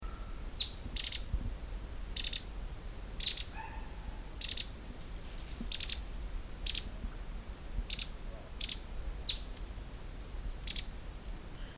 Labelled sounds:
Sharp-tailed Streamcreeper (Lochmias nematura)
- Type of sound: call
- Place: Figueira, PR, Brazil
- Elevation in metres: 580
- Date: 2009-05-07